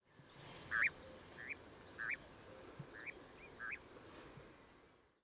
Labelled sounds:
European Nightjar (Caprimulgus europaeus)
- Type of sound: call, flight call
- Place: Uddel, Apeldoorn, Gelderland, Netherlands
- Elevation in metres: 50
- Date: 2021-05-17 21:43